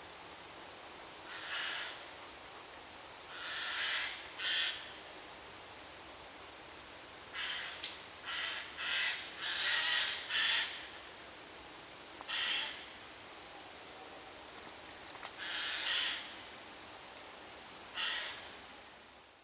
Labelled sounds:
Eurasian Jay (Garrulus glandarius)
- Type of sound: call